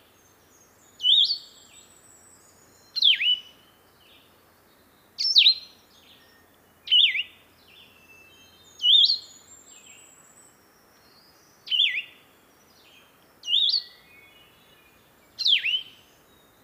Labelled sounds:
Blue-headed Vireo (Vireo solitarius)
- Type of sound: song